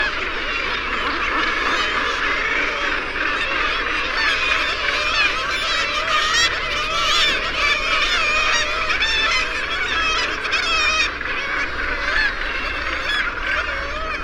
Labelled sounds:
Black-legged Kittiwake (Rissa tridactyla)
- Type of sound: call, flight call
- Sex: female, male
- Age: juvenile
- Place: Bempton Cliffs, Flamborough Head, Northumberland, United Kingdom
- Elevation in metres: 40
- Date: 2009-05-25 06:16